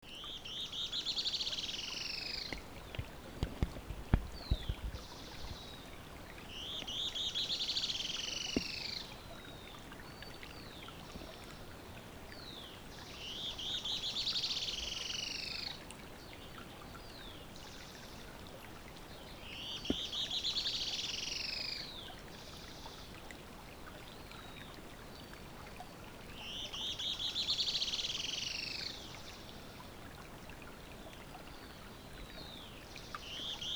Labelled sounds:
Many-striped Canastero (Asthenes flammulata)
- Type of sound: song
- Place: Cumbemayo, Cajamarca, Cajamarca, Peru
- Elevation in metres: 3600
- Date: 2017-05-20 07:30
- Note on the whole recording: Original file, not modified. Habitat: grassland with scrub Weather: cloudy